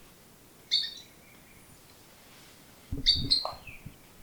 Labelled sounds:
Fork-tailed Tody-Tyrant (Hemitriccus furcatus)
- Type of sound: call
- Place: Itatiaia National Park, Rio de Janeiro, Brazil
- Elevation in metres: 1700
- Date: 2021-09-25 12:08